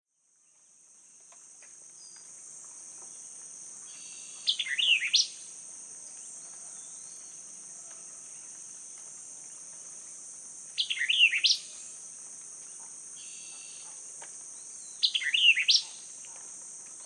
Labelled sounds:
White-eyed Vireo (Vireo griseus)
- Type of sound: song
- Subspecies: griseus
- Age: adult
- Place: Skidaway Island, Chatham County, GA USA, United States
- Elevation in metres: 0
- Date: 2019-07-10 07:30
- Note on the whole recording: Amazing array of vocal sounds which do not appear to be geographic. This one from an area with a freshwater lagoon in a bottomland forest